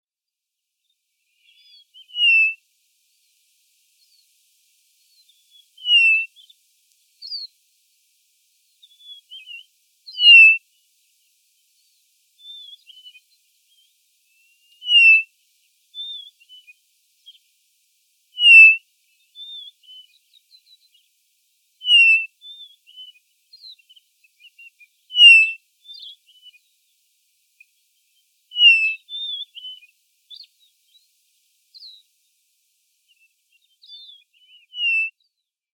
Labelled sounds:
Cape Longclaw (Macronyx capensis)
- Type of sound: call
- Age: adult
- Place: City of Matlosana, Southern DC, North West, South Africa
- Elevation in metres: 1400
- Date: 2020-09-24 08:00
- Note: Calling from top of low bush in very bare area